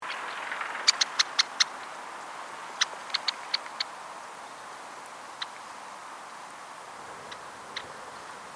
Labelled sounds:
Red-necked Phalarope (Phalaropus lobatus)
- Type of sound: call
- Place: Pescadero State Beach, San Mateo, California, United States
- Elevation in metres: 0
- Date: 2012-09-03 14:26
- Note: Calls while foraging along the mouth of Pescadero Creek